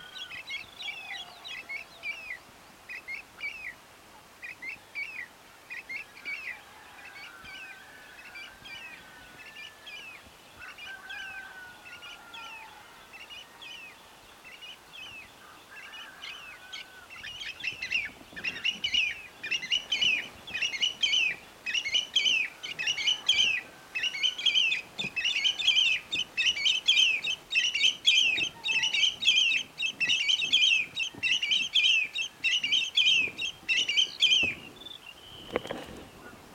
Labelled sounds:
Finsch's Francolin (Scleroptila finschi)
- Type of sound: duet